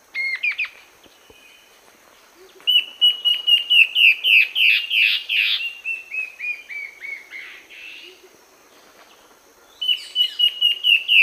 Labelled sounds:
Imeri Warbling Antbird (Hypocnemis flavescens)
- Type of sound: song